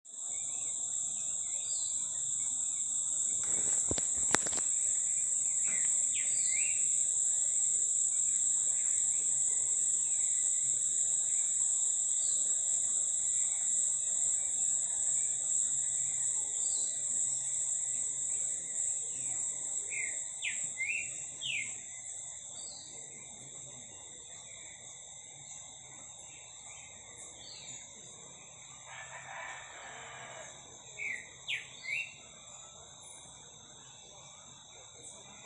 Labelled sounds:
Streaked Saltator (Saltator striatipectus)
- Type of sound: song
- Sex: male
- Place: Ibague, Tolima, Colombia
- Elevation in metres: 1300
- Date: 2022-08-21 16:00
- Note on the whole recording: Border of secondary montane forest